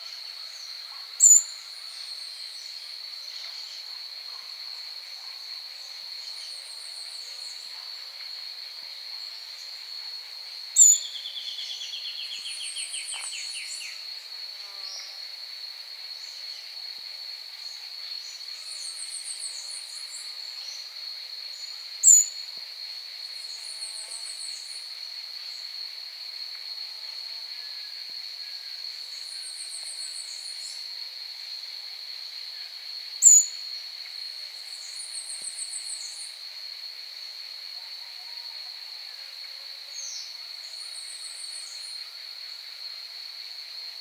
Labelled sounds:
Pale-bellied Hermit (Phaethornis anthophilus)
- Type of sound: call, song
- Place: Mana Dulce, Cundinamarca, Colombia
- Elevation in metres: 380
- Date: 2020-03-05 09:00